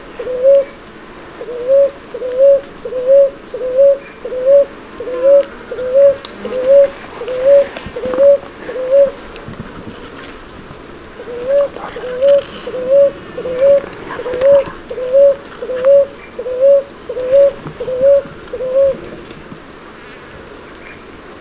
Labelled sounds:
Ruddy Ground Dove (Columbina talpacoti)
- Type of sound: song
- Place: Rincon Mosquito, Mingueo, Dibulla, La Guajira, Colombia
- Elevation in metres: 50
- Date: 2015-12-09 10:30
- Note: Bosque seco, franja de vegetacion a orillas de una pequena quebrada, rodeada por potreros enmalezados